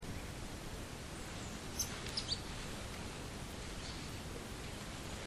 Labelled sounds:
White-crested Tyrannulet (Serpophaga subcristata)
- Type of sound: call
- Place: Trilha da Figueira, Tavares, Rio Grande do Sul, Brazil
- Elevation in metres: 10
- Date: 2011-09-20 17:00